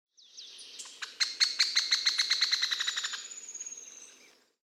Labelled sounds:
Buff-browed Foliage-gleaner (Syndactyla rufosuperciliata)
- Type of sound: song
- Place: Santa Laura pass, Salta, Argentina
- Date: 2013-10-16 07:00